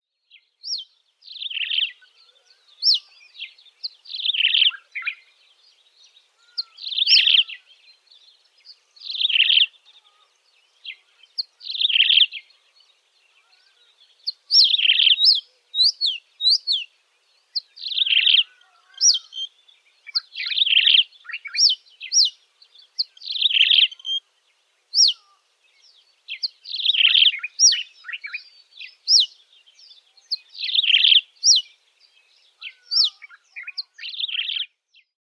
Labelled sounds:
Levaillant's Cisticola (Cisticola tinniens)
- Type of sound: call
- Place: City of Matlosana (near Klerksdorp), Southern DC, North West, South Africa
- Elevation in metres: 1400
- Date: 2022-03-19 05:30